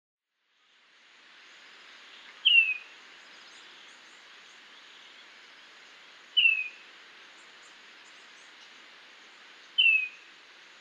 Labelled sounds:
Fülleborn's Longclaw (Macronyx fuelleborni)
- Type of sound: song
- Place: Mkushi farm region, Central province, Zambia
- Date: 2017-12-15 08:30
- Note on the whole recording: Song from the top of a small tree in the middle of a dambo